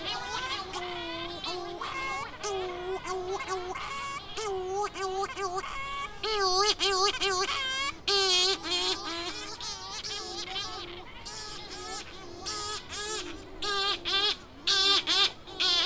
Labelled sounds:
Cory's Shearwater (Calonectris borealis)
- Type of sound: song